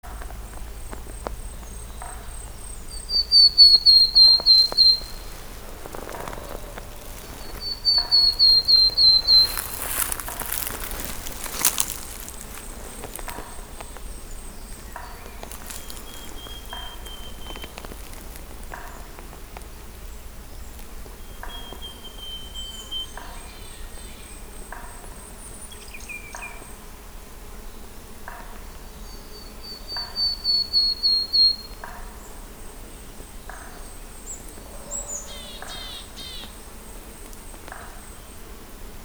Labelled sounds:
Willow Tit (Poecile montanus)
- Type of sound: song
- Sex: male
- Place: Mikhaylovskiy rayon, Primorskiy kray, Russian Federation
- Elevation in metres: 260
- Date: 2015-04-27 09:00